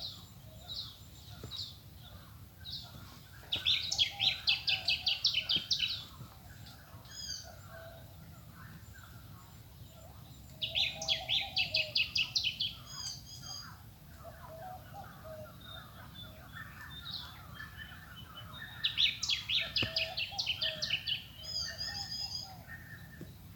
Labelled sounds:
Lemon-bellied Flyrobin (Microeca flavigaster)
- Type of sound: song